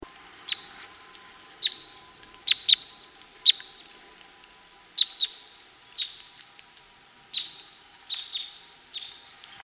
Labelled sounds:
Red Crossbill (Loxia curvirostra)
- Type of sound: flight call
- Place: Kornamossens NR, Sweden
- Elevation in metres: 50
- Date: 2022-03-20 15:08